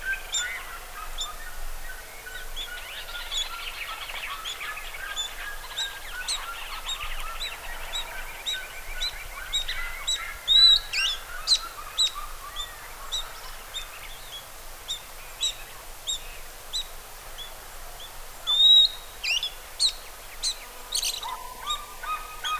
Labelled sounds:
Southern Beardless Tyrannulet (Camptostoma obsoletum)